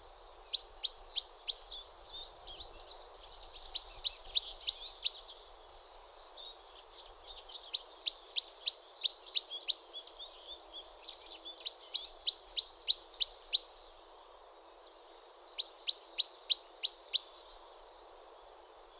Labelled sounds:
Coal Tit (Periparus ater)